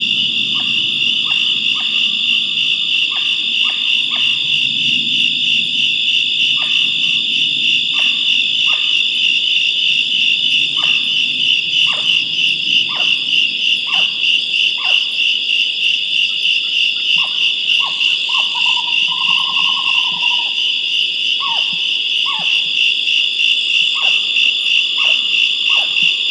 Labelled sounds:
Western Screech Owl (Megascops kennicottii)
- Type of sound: call
- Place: Mile 8.95, Glendora Ridge Road, San Gabriel Mountains, Los Angeles County, California, United States
- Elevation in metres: 1300
- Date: 2019-08-31 20:06
- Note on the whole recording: Barks and bouncing ball calls by at least two western screech owls after I played a northern pygmy owl recording. Recorded on a north-facing slope with bigcone Douglas-fir, canyon live oak, California bay, bigleaf maple, and chaparral. Loud insects are also audible. Equipment: Sony PCM-M10 recorder, Sennheiser ME62 microphone, and a Telinga 22 inch parabola hand-held